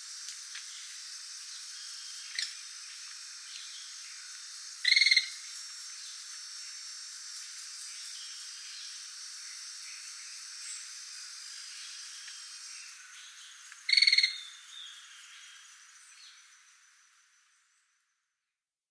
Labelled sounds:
Eye-ringed Tody-Tyrant (Hemitriccus orbitatus)
- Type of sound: call